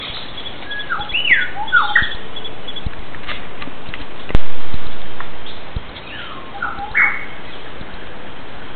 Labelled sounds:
Black-bellied Wren (Pheugopedius fasciatoventris)
- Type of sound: song
- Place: Betulia, Santander, Colombia
- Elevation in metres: 180
- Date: 2016-02-26 09:00
- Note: Probably same individual as XC404517